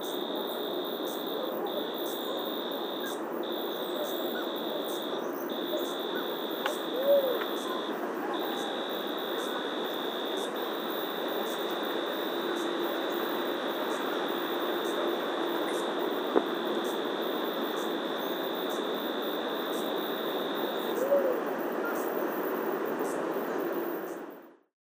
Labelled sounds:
Tolima Dove (Leptotila conoveri)
- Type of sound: song